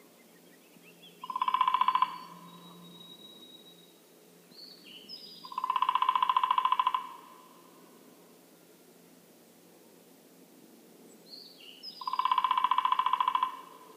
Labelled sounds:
Downy Woodpecker (Dryobates pubescens)
- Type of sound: drumming